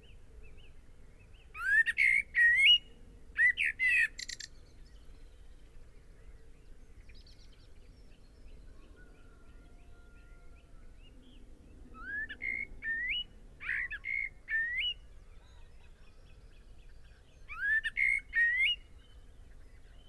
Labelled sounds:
Common Blackbird (Turdus merula)
- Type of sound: song